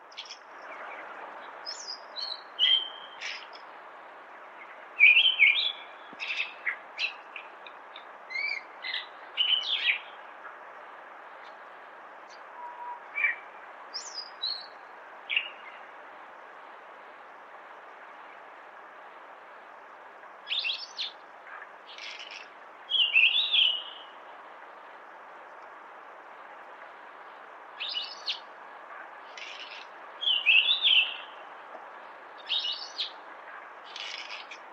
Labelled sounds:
Mocking Cliff Chat (Thamnolaea cinnamomeiventris)
- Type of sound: song
- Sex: male
- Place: Assegaai Trails, Grahamstown, Western District, Eastern Cape, South Africa
- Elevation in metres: 260
- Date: 2002-07-13 12:00
- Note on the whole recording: Male calling from a cliff face, imitating Olive Thrush, Knysna Woodpecker and Streaky-headed Seedeater